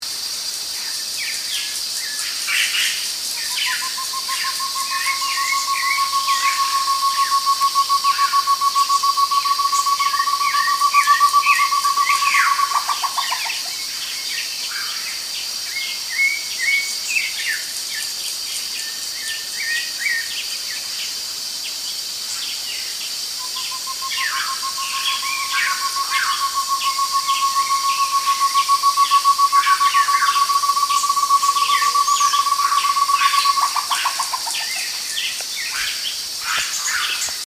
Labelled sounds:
Short-tailed Antthrush (Chamaeza campanisona)
- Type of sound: song
- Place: Parque Provincial Cruce Caballero, San Pedro, Misiones, Argentina
- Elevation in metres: 650
- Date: 2016-11-26 08:00